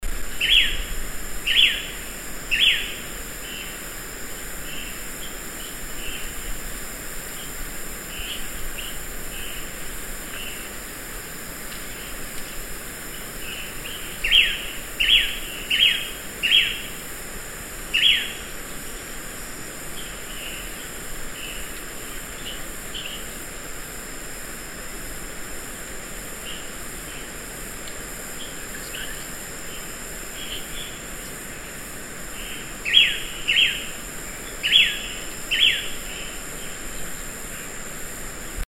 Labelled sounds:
Yungas Manakin (Chiroxiphia boliviana)
- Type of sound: song
- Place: Cusco; Manu Road, near Cock-of-the-Rock Lodge, Peru
- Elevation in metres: 1400
- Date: 2011-11-04 12:20